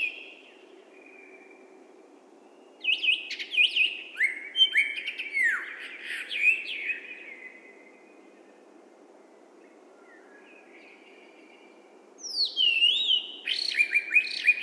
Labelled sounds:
Chinese Blackbird (Turdus mandarinus)
- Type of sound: dawn song